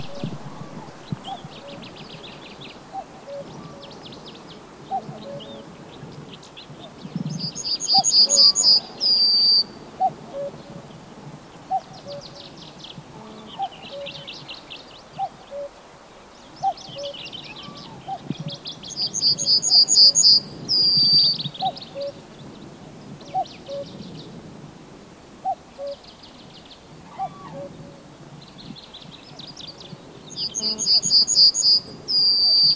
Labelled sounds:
Pine Bunting (Emberiza leucocephalos)
- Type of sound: song
- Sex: male
- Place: Batshireet, Khentii, Mongolia
- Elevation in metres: 1100
- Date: 2016-06-10 08:00